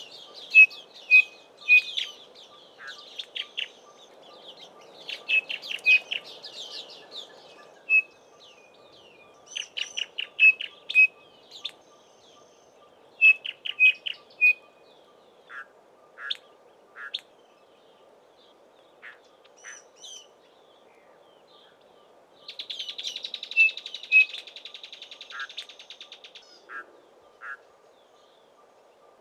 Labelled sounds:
Chinspot Batis (Batis molitor)
- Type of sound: song
- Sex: female, male
- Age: adult
- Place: Blue Crane Route Local Municipality (near Kommadagga), Western District, Eastern Cape, South Africa
- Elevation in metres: 440
- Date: 0221-03-27 11:00
- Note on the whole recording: At least two birds seen, there may have been more, foraging through Acacia trees alongside a small river and calling to each other. Recorded in late summer on a calm morning